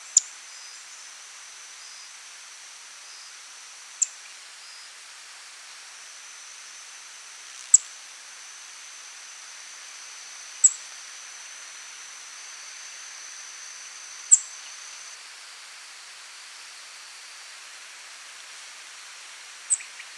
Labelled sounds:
Tropical Parula (Setophaga pitiayumi)
- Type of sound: call